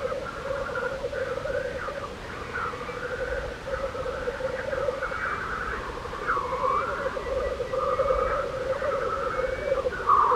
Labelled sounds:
Black Grouse (Lyrurus tetrix)
- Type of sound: song